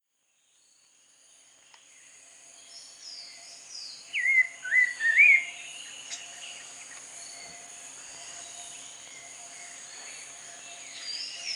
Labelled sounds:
Abbott's Babbler (Malacocincla abbotti)
- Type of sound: song
- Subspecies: olivacea
- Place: Taman Negara National Park, Malaysia
- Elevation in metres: 110
- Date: 1988-02-29 09:00